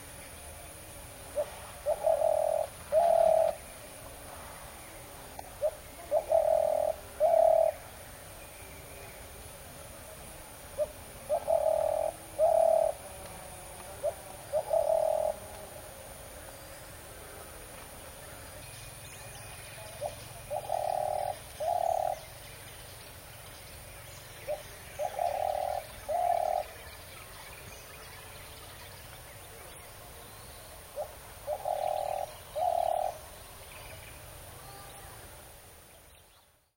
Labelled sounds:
Spotted Dove (Spilopelia chinensis)
- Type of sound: call